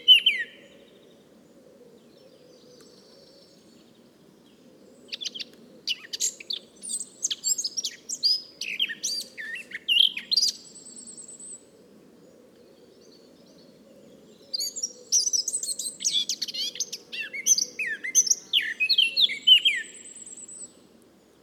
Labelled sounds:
Eurasian Blackcap (Sylvia atricapilla)
- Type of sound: song